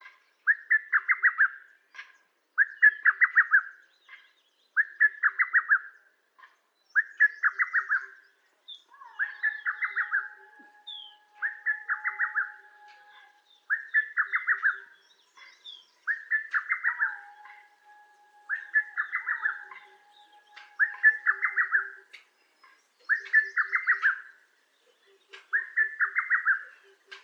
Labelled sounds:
Lesser Cuckoo (Cuculus poliocephalus)
- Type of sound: song
- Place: Emei Shan, Sichuan, China
- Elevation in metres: 2450
- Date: 2001-05-20 09:30
- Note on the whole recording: Evergreen broadleaf shrubland with scattered conifers. Normalised, 8dB NR, 12dB HP 800Hz